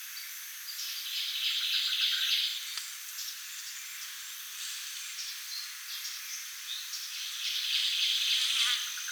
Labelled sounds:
Evergreen Forest Warbler (Bradypterus lopezi)
- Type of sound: song
- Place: Vikongwa camp and general area, Ndundulu, Udzungwa Mts, Tanzania
- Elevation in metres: 1450
- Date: 2018-11-02 12:55